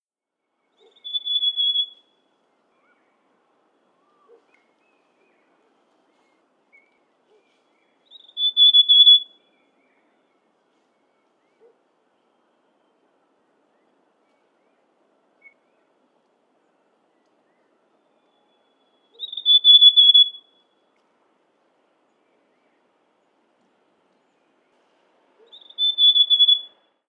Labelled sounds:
Rufous Sibia (Heterophasia capistrata)
- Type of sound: call
- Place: Thingle II, West Sikkim, Sikkim, India
- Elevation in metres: 1200
- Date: 2022-04-25 11:00